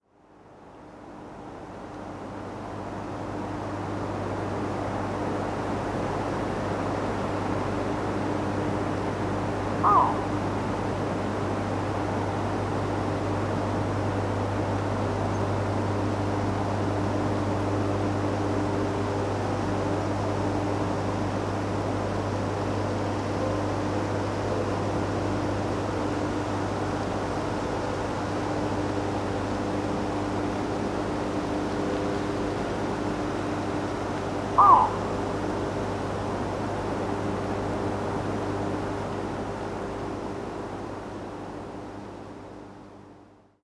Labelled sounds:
Eurasian Bittern (Botaurus stellaris)
- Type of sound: nocturnal flight call
- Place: Tartu, Tartu City, Tartu maakond, Estonia
- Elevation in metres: 70
- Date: 2019-10-03 01:00